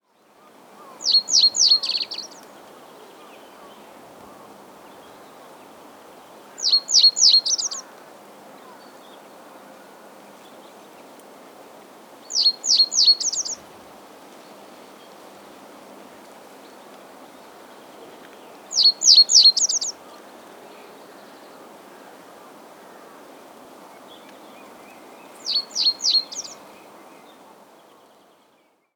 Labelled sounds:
Common Reed Bunting (Emberiza schoeniclus)
- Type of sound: song
- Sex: male
- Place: Viikki-Vanhankaupunginlahti, Helsinki, Uusimaa, Finland
- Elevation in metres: 0
- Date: 2022-04-29 10:05